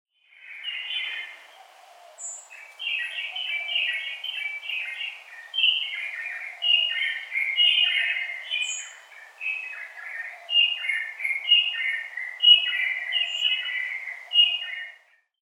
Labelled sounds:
Eyebrowed Thrush (Turdus obscurus)
- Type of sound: call
- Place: Tianlin Community, Shanghai, China
- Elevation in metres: 10
- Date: 2021-05-03 06:30